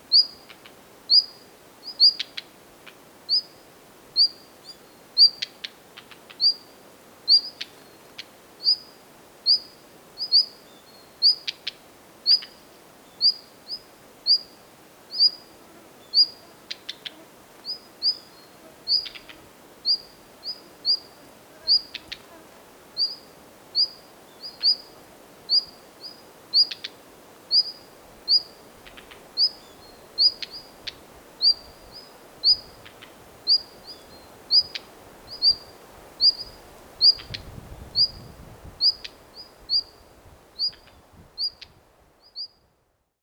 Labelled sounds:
Red-flanked Bluetail (Tarsiger cyanurus)